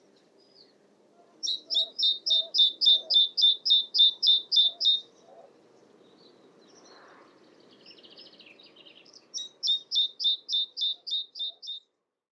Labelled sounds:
Great Tit (Parus major)
- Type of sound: song